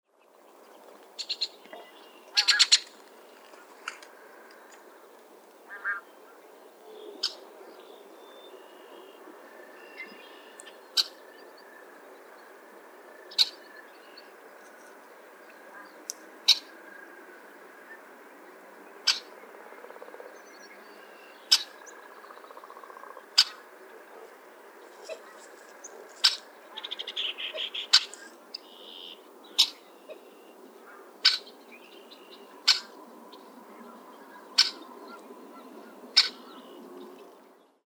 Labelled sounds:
Red-winged Blackbird (Agelaius phoeniceus)
- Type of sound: call, song
- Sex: female, male
- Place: Réserve nationale de faune du cap Tourmente, La Côte-de-Beaupré, Québec, Canada
- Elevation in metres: 0
- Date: 2015-05-17 08:08
- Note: Male in foreground, female in background. Habitat: freshwater marsh, shrubland, field